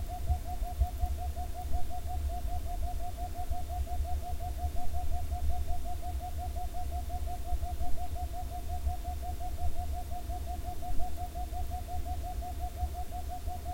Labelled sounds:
Boreal Owl (Aegolius funereus)
- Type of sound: subsong